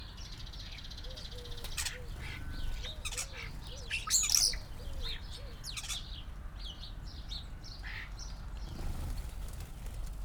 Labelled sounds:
Common Starling (Sturnus vulgaris)
- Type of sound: call
- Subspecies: vulgaris
- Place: Ryedale District (near Helperthorpe), North Yorkshire, England, United Kingdom
- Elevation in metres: 80
- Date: 2019-03-17 08:39
- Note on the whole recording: Starling call ... not filtered ... lavalier mics clipped to bag ... background noise ... taken from extended recording ... birds feeding